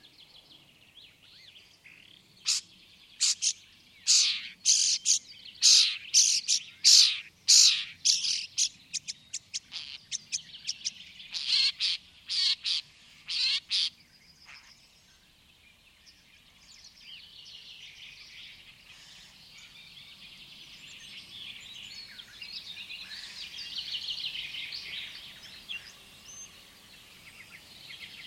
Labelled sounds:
Red-backed Shrike (Lanius collurio)